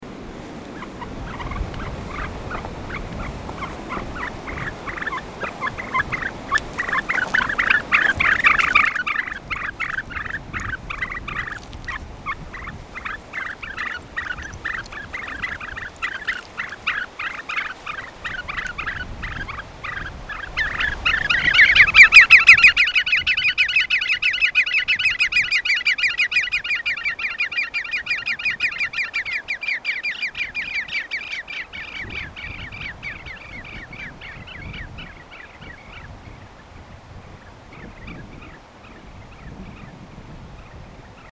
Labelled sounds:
Rufous-bellied Seedsnipe (Attagis gayi)
- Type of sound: alarm call
- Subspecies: gayi
- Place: Piedra Numerada, Santiago Province, Santiago Metropolitan Region, Chile
- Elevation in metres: 3390
- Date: 2012-12-29 17:00
- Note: calls of a group of 5 birds, calling when I went close to them (5 meters distance) and walking away from me